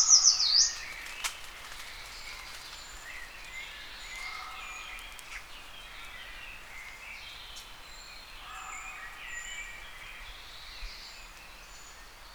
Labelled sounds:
Eurasian Treecreeper (Certhia familiaris)